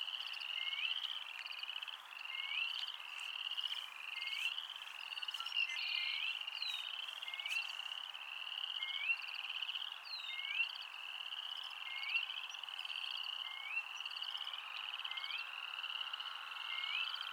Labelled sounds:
Sora (Porzana carolina)
- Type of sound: song